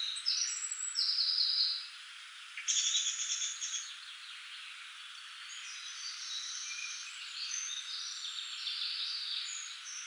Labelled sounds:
Song Thrush (Turdus philomelos)